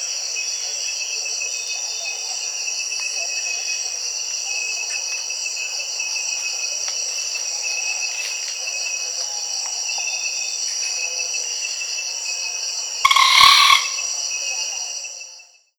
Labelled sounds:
Rufous-sided Broadbill (Smithornis rufolateralis)
- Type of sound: song